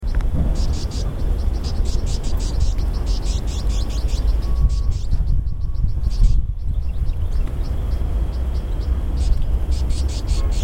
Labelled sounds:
Brown-winged Parrotbill (Sinosuthora brunnea)
- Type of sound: alarm call
- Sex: female, male
- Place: Zhaotong, Yunnan, China
- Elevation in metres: 1000
- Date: 2013-06-11 01:00